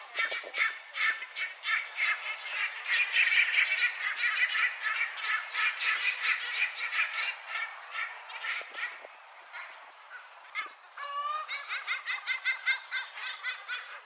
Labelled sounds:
Heermann's Gull (Larus heermanni)
- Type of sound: call
- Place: Pt Hudson, Port Townsend, Jefferson County, Washington, United States
- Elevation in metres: 0
- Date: 2020-08-25 17:00
- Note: large group on rooftop